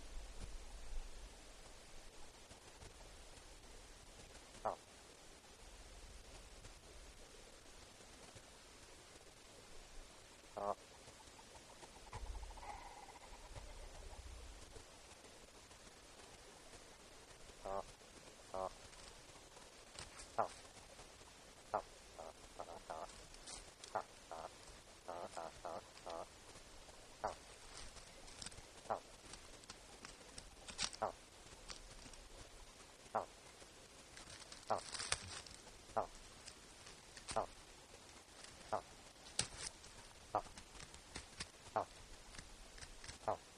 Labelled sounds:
Willow Ptarmigan (Lagopus lagopus)
- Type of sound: call